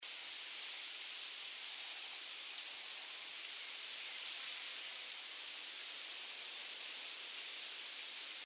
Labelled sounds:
Neotropical Palm Swift (Tachornis squamata)
- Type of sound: call
- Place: Parque Estadual dos Pireneus, Pirenópolis, Goiás, Brazil
- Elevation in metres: 1300
- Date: 2006-08-27 14:01
- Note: DCB 546-6b